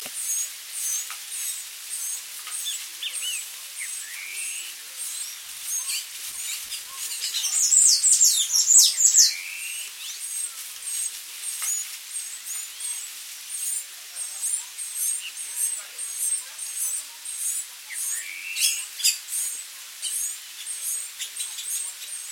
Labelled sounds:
Palm Tanager (Thraupis palmarum)
- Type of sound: begging call
- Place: Kourou, Guatemala, French Guiana
- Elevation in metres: 10
- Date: 2018-11-30 15:00